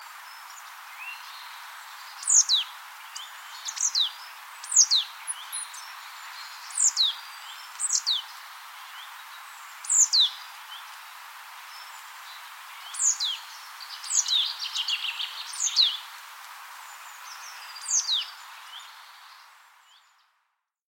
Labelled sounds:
Marsh Tit (Poecile palustris)
- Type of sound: call
- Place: Cudrefin, Broye-Vully, Vaud, Switzerland
- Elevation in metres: 420
- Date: 2017-02-25 12:00